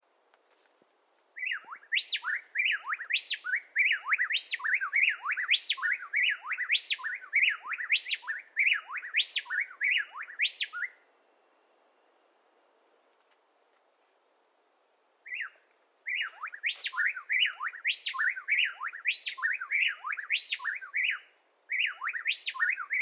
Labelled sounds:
Plain-tailed Wren (Pheugopedius euophrys)
- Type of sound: duet
- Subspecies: longipes
- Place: Zuña (Zuñac) (near Tambillo), Morona, Morona-Santiago, Ecuador
- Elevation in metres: 2800
- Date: 2016-10-31 07:30
- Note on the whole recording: 4 ind. visible at times during recording; 2 allopreening; several minutes between each bout, and each of these dead times cut from file